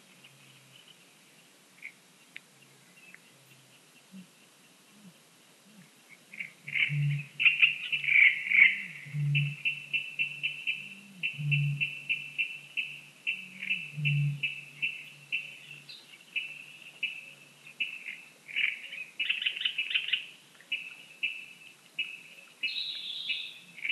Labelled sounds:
Water Rail (Rallus aquaticus)
- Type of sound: song